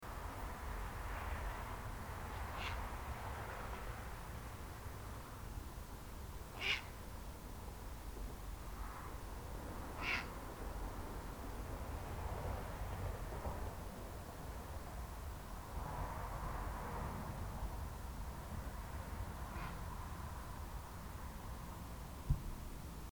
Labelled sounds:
Purple Heron (Ardea purpurea)
- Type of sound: flight call, nocturnal flight call
- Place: Otegem, Belgium
- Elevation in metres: 30
- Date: 2023-09-04 04:12